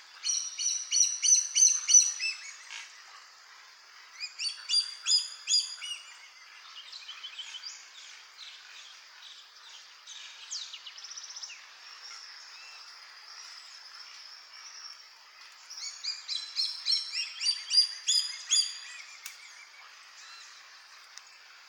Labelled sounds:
Common Black Hawk (Buteogallus anthracinus)
- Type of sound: song